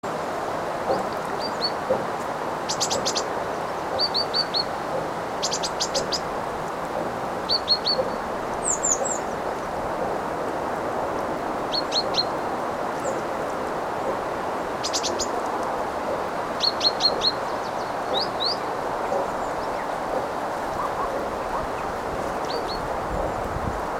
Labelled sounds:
Great Tit (Parus major)
- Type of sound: call
- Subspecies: major
- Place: Cheboksary, gorod Cheboksary, Chuvashia Republic, Russian Federation
- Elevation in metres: 150
- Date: 2015-01-05 11:30